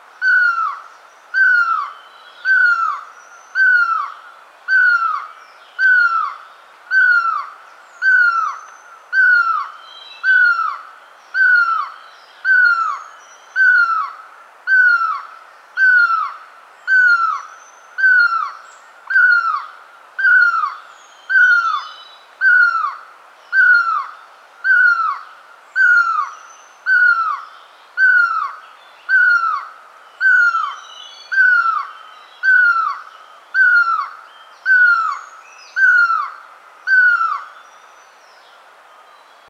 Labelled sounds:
Great Barbet (Psilopogon virens)
- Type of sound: song